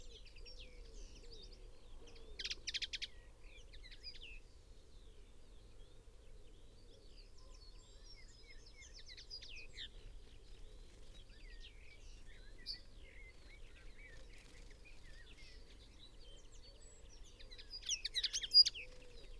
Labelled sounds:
Common Linnet (Linaria cannabina)
- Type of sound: call, song
- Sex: male
- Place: Ryedale District (near West Heslerton), North Yorkshire, England, United Kingdom
- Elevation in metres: 170
- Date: 2015-06-10 05:42